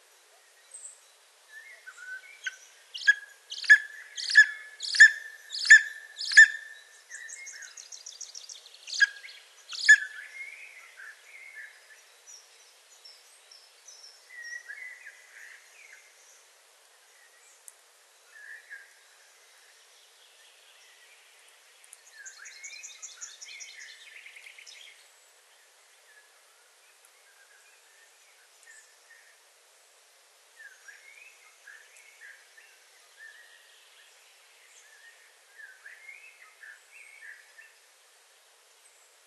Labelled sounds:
Greater Spotted Eagle (Clanga clanga)
- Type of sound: call